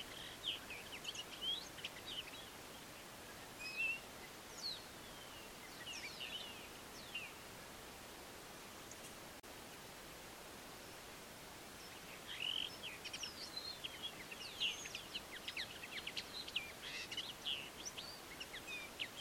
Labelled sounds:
Common Linnet (Linaria cannabina)